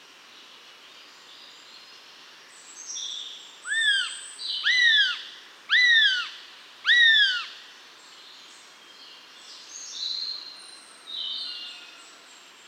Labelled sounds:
Northern Goshawk (Accipiter gentilis)
- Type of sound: call